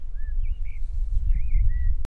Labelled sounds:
Common Blackbird (Turdus merula)
- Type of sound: song
- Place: Verrone, Biella, Piedmont, Italy
- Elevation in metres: 260
- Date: 2014-04-17 08:30